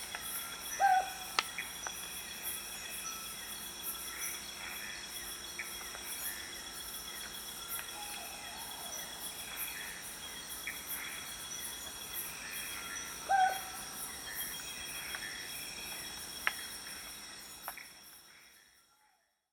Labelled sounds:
Collared Scops Owl (Otus lettia)
- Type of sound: song